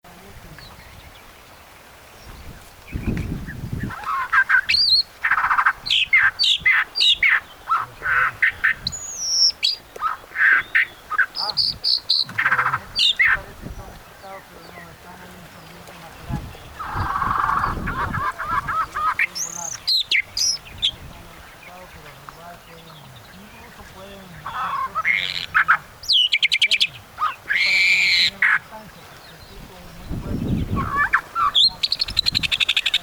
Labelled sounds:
Long-tailed Mockingbird (Mimus longicaudatus)
- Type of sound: song
- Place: Isla de la Plata, Manabí Province, Ecuador
- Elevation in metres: 90
- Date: 2017-12-17 12:30
- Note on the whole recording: About 10ft away in dry scrub, people talking in background